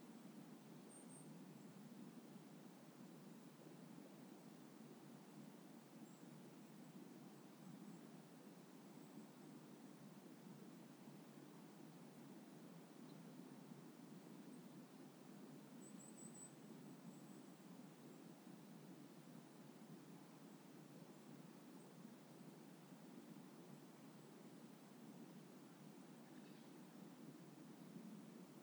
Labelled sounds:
Goldcrest (Regulus regulus)
- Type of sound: call